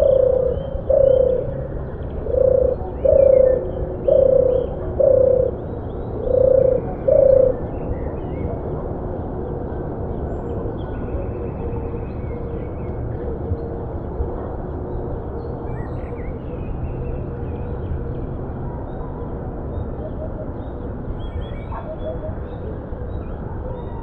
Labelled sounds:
European Turtle Dove (Streptopelia turtur)
- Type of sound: song